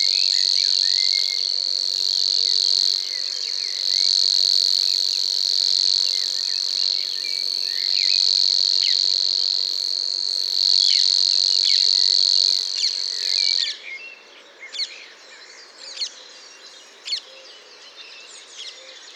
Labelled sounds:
Savi's Warbler (Locustella luscinioides)